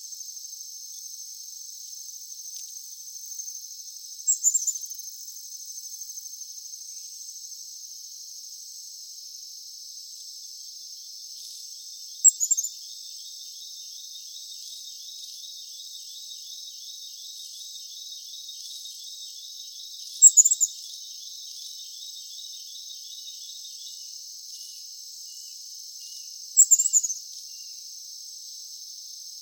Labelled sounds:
Obscure Berrypecker (Melanocharis arfakiana)
- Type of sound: call